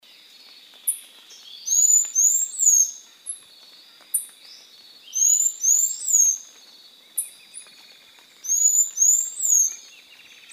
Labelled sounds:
Half-collared Sparrow (Arremon semitorquatus)
- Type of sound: call, song
- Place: Fazenda Estiva, Dom Joaquim, Minas Gerais, Brazil
- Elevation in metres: 650
- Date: 2011-01-25 06:29